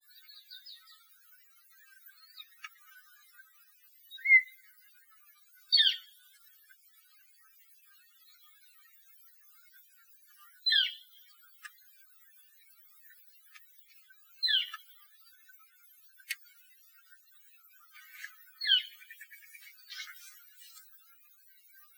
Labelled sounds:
Northern Flicker (Colaptes auratus)
- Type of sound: call
- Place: Florida Canyon, Pima County, Arizona, United States
- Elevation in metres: 1300
- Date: 2015-09-10 16:00